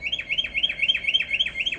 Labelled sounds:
Carolina Wren (Thryothorus ludovicianus)
- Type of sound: song
- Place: Hendrix Habitat - Fairview, Williamson County, Tennessee, United States
- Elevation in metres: 260
- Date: 2019-03-23 18:30